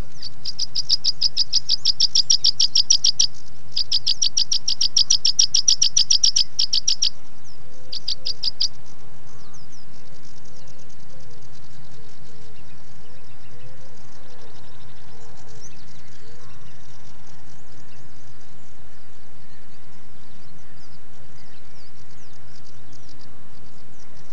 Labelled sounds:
Meadow Pipit (Anthus pratensis)